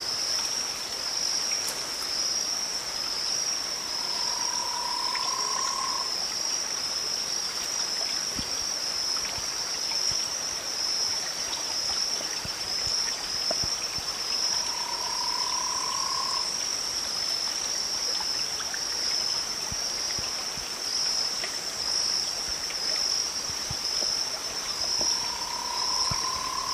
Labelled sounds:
White-breasted Tapaculo (Eleoscytalopus indigoticus)
- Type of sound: song
- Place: Lajeado Alto, Parque Nacional da Serra do Itajaí, Guabiruba/Blumenau, Santa Catarina, Brazil
- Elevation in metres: 500
- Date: 2011-03-18 11:00